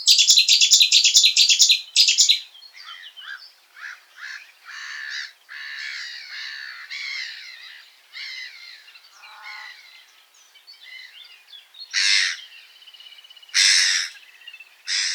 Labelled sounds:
Cetti's Warbler (Cettia cetti)
- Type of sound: song
- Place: Hensies, Hainaut, Wallonie, Belgium
- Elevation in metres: 20
- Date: 2020-06-10 10:00